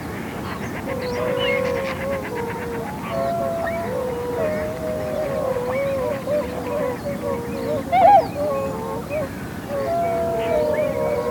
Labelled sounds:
Tundra Swan (Cygnus columbianus)
- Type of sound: call
- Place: Essen, Antwerpen, Vlaanderen, Belgium
- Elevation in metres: 20
- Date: 2021-02-23 00:00